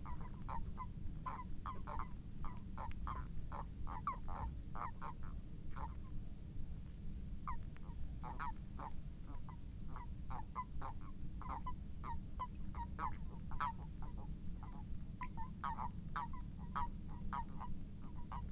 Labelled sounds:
Common Toad (Bufo bufo)
- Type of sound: advertisement call